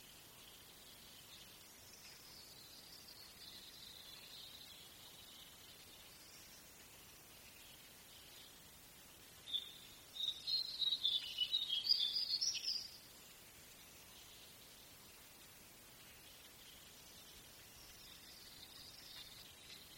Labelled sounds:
Lesser Shortwing (Brachypteryx leucophris)
- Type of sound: song